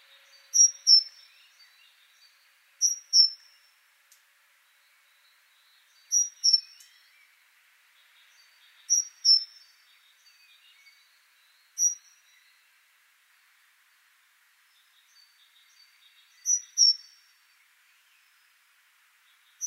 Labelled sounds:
Great Tit (Parus major)
- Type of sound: song